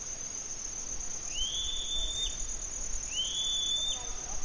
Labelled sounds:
Mantled Hawk (Pseudastur polionotus)
- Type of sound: call
- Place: Vale da Revolta, Teresópolis, Rio de Janeiro, Brazil
- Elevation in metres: 1000
- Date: 2016-05-27 11:15